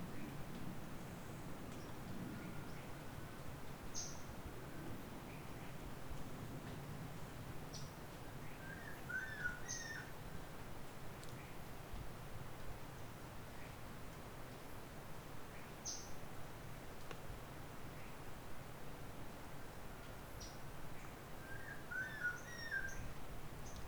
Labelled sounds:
Chestnut-crowned Antpitta (Grallaria ruficapilla)
- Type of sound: song